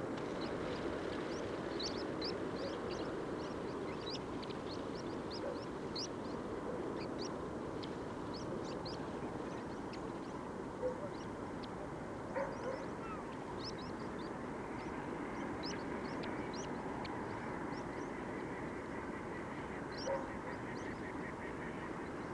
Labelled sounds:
Lapland Longspur (Calcarius lapponicus)
- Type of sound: flight call